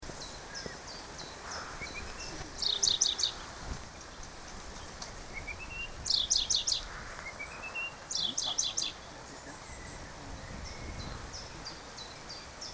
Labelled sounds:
Blyth's Reed Warbler (Acrocephalus dumetorum)
- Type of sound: song
- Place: Langs de Raephorst, near Voorschoten, Zuid-Holland, Netherlands
- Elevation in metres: 0
- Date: 2020-06-03 20:12